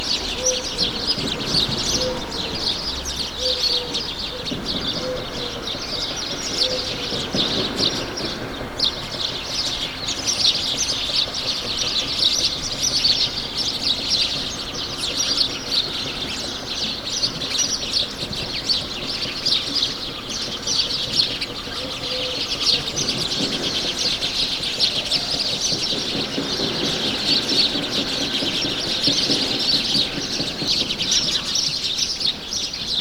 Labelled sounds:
House Sparrow (Passer domesticus)
- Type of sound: call, song
- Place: Santa Maria, Mato Santo Espírito(near Tavira), Tavira, Faro, Portugal
- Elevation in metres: 30
- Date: 2019-01-29 17:05
- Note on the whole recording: Great flock preparing to spend the night in some cypresses. Recorded with Zoom H1n - BOYA BY-MM1 microphone